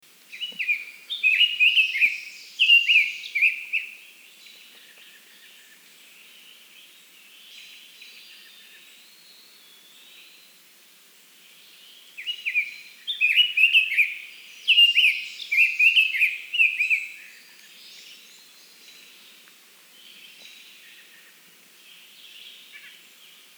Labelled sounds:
Summer Tanager (Piranga rubra)
- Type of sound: song
- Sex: male
- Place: Timber Crest Rd, Nashville, Brown County, Indiana, United States
- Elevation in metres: 240
- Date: 2017-07-02 07:35